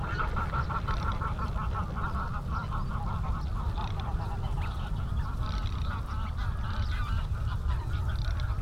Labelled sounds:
Garganey (Spatula querquedula)
- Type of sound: call, song
- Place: Hesse (near Echzell), Darmstadt, Hessen, Germany
- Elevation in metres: 120
- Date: 2017-03-26 11:00